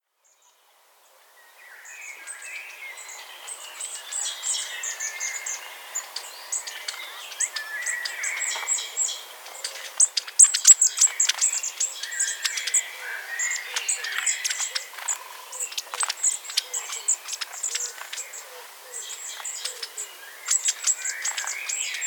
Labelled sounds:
Long-tailed Tit (Aegithalos caudatus)
- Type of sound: call
- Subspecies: europaeus
- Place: Avesa, Verona, Veneto, Italy
- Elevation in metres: 100
- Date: 2019-03-26 17:30